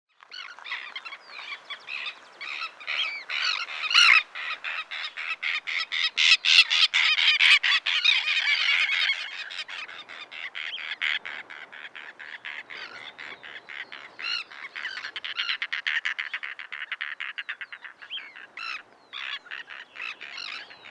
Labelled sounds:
South American Tern (Sterna hirundinacea)
- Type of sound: call
- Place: Porvenir, XII Región, Chile
- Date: 2018-12-11 16:00